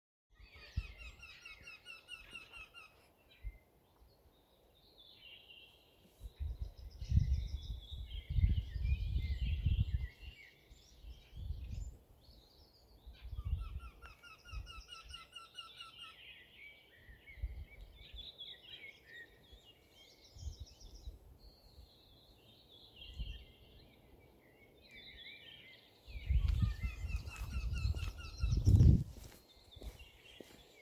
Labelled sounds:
Eurasian Wryneck (Jynx torquilla)
- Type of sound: song
- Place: Kvissleby, Njurunda, Sweden
- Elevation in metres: 2
- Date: 2019-05-16 19:30